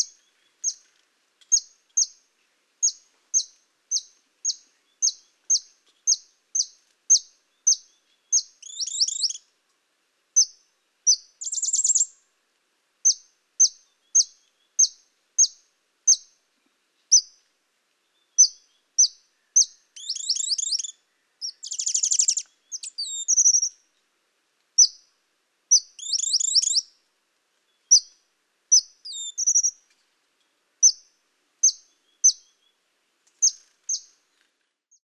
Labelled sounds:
Yellow-bellied Fantail (Chelidorhynx hypoxanthus)